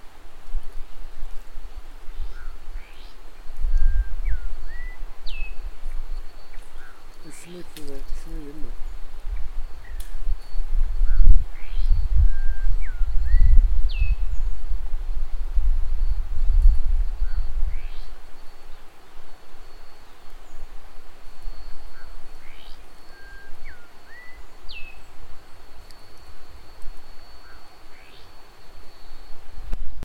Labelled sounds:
Antioquia Wren (Thryophilus sernai)
- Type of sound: song